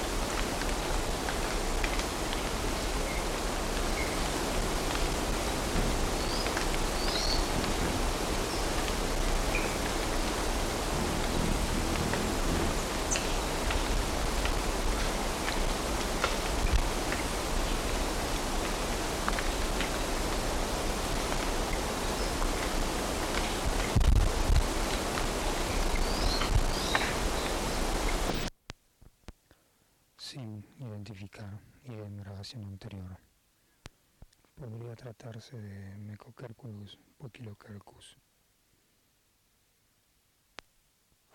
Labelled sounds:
Black-billed Mountain Toucan (Andigena nigrirostris)
- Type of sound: non vocal